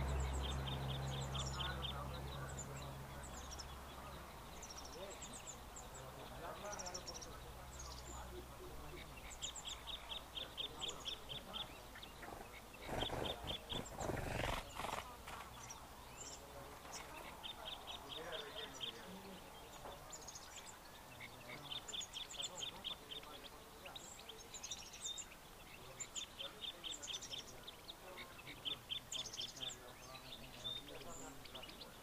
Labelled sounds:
European Serin (Serinus serinus)